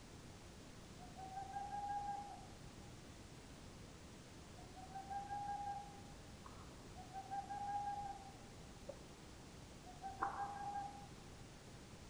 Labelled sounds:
Boreal Owl (Aegolius funereus)
- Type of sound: song